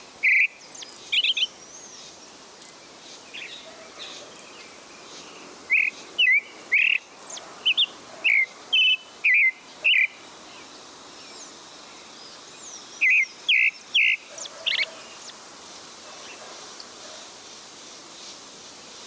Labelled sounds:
Creamy-bellied Thrush (Turdus amaurochalinus)
- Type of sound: song